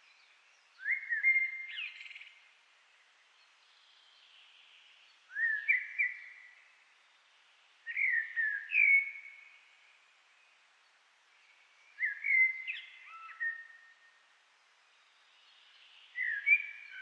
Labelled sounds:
Common Blackbird (Turdus merula)
- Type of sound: song